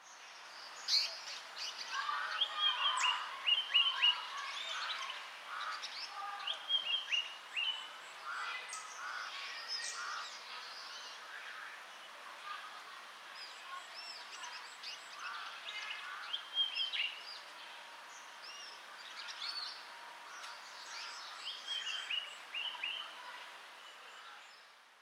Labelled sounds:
African Paradise Flycatcher (Terpsiphone viridis)
- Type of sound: call, song
- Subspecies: speciosa
- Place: Quartier Hippodrome, Yaoundé, Cameroon
- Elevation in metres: 700
- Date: 2014-12-14 16:00
- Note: Two males together, probably only one singing